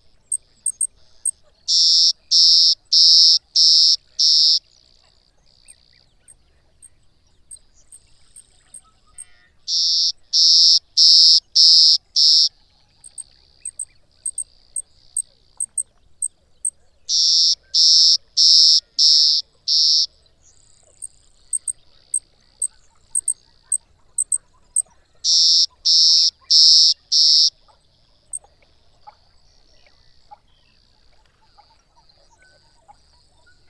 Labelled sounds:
Clay-colored Sparrow (Spizella pallida)